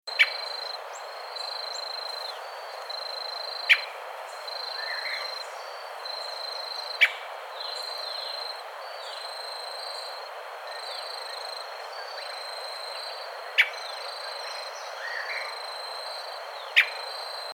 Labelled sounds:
Black-hooded Thrush (Turdus olivater)
- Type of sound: call
- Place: Barinas, San Isidro Tunnel Road, Venezuela
- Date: 2007-01-13 08:00